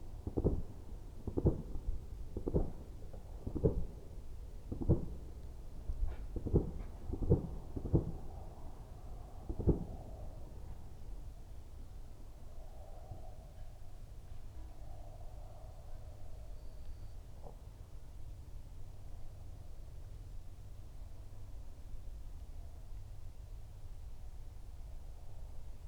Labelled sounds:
Tawny Owl (Strix aluco)
- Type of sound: call